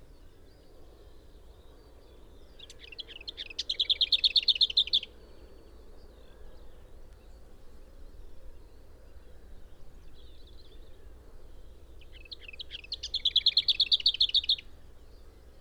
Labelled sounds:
Lesser Whitethroat (Curruca curruca)
- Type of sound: song